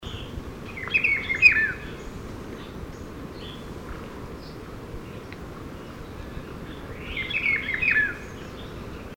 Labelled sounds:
Rufous-browed Peppershrike (Cyclarhis gujanensis)
- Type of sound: song
- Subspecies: virenticeps
- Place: Guayas: Cerro Blanco, Ecuador
- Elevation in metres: 300
- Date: 1992-07-26 08:45